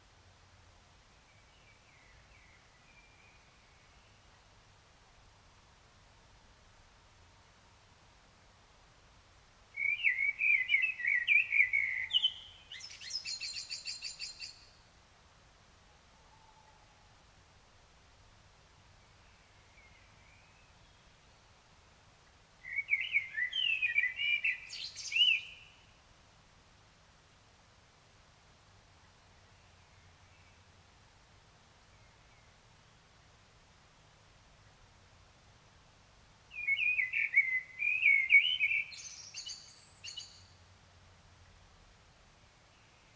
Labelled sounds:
Common Blackbird (Turdus merula)
- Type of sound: song